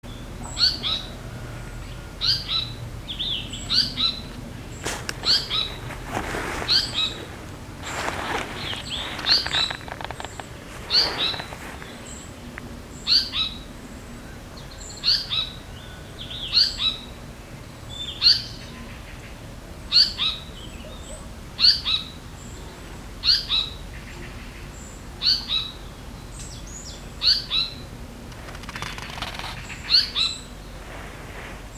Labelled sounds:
Amur Paradise Flycatcher (Terpsiphone incei)
- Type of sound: call
- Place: Vadimovka, Chernigovskiy rayon, Primorskiy kray, Russian Federation
- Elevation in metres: 70
- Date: 2016-06-24 08:30